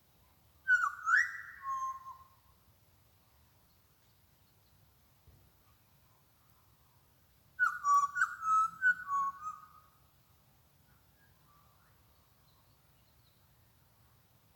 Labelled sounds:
Pied Butcherbird (Cracticus nigrogularis)
- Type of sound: call
- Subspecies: nigrogularis
- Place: Aspley, Brisbane City, Queensland, Australia
- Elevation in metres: 30
- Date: 2019-09-29 03:54
- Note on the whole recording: nocturnal vocalisation